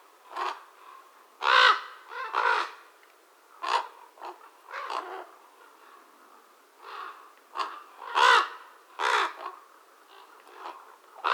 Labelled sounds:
Northern Raven (Corvus corax)